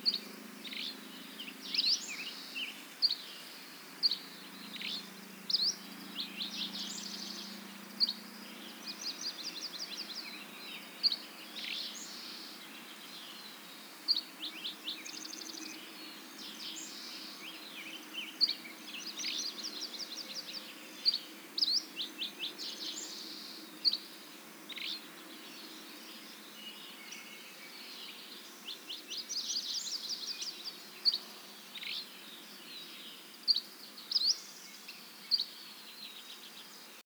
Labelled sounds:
American Dusky Flycatcher (Empidonax oberholseri)
- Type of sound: song